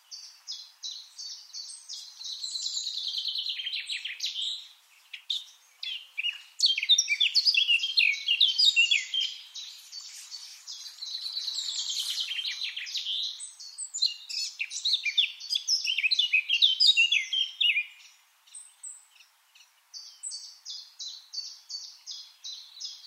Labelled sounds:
Eurasian Blackcap (Sylvia atricapilla)
- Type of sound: song